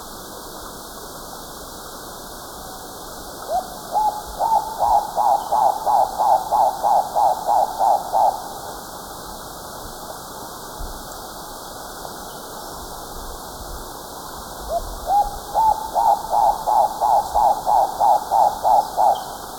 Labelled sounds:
Livingstone's Turaco (Tauraco livingstonii)
- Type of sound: song